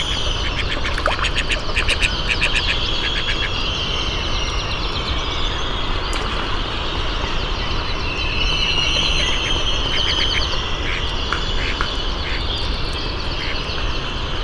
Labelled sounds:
Laysan Duck (Anas laysanensis)
- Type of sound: call